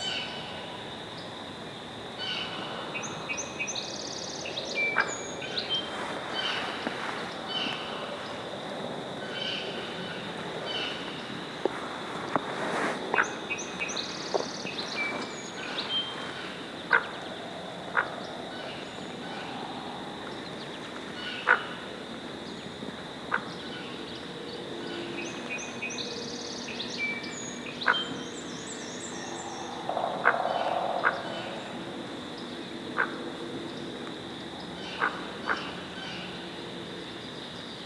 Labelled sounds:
Hooded Merganser (Lophodytes cucullatus)
- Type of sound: call